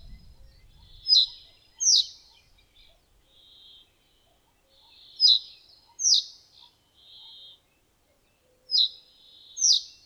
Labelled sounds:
Common Reed Bunting (Emberiza schoeniclus)
- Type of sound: song